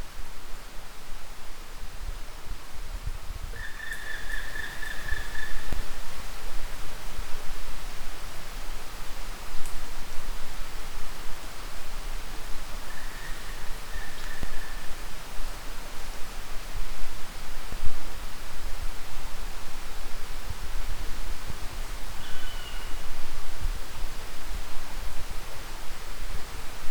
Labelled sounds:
Black Woodpecker (Dryocopus martius)